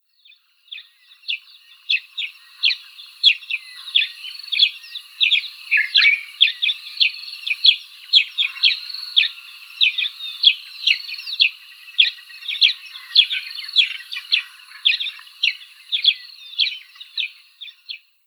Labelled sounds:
Southern Grey-headed Sparrow (Passer diffusus)
- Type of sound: call
- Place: Klerksdorp, Southern DC, North West, South Africa
- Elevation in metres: 1400
- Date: 2019-01-16 05:30
- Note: Bird calling from thick foliage